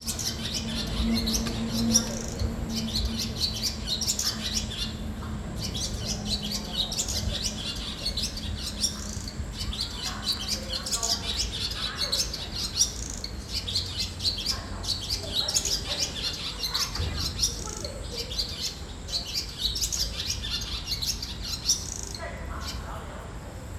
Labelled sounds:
Barn Swallow (Hirundo rustica)
- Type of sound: song
- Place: Liaohe Park, Siping, Jilin, China
- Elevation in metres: 110
- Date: 2023-08-18 16:30